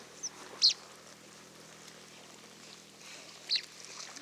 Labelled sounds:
Richard's Pipit (Anthus richardi)
- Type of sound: flight call
- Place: Tsagaan Burgaasanii Hüryee, Zereg, Khovd, Mongolia
- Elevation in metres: 1100
- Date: 2022-09-02 17:30